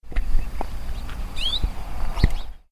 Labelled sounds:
Common Rosefinch (Carpodacus erythrinus)
- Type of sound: flight call
- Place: Diba Al Fujairah, Fujairah, United Arab Emirates
- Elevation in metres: 10
- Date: 2014-09-12 07:00
- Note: Bird called twice (one call recorded) as it flew over. This species is a scarce migrant through the UAE, mainly in autumn